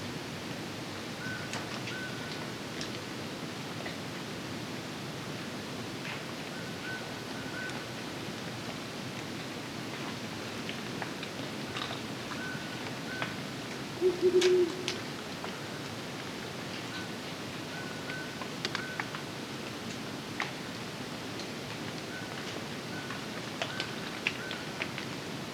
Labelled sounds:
Brown Wood Owl (Strix leptogrammica)
- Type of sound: song